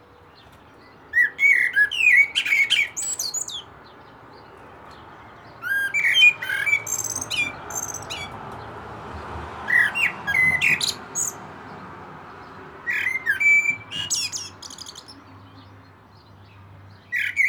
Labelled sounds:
Common Blackbird (Turdus merula)
- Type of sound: song